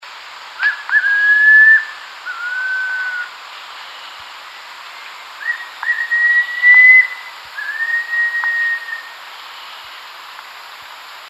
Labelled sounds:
Western Striolated Puffbird (Nystalus obamai)
- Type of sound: song
- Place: Loreto Road, Napo, Ecuador
- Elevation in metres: 1300
- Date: 2001-12-20 11:00
- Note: Song from a pair